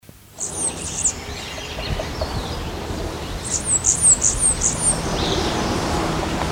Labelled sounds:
Bananaquit (Coereba flaveola)
- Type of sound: song
- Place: Laguna de Pedro Palo, Tena, Cundinamarca, Colombia
- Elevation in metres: 2150
- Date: 2000-03-18 10:42